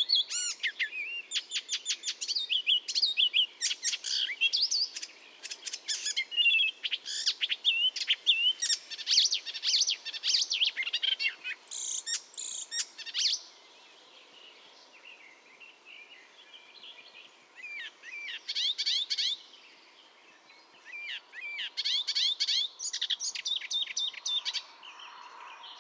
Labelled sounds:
Icterine Warbler (Hippolais icterina)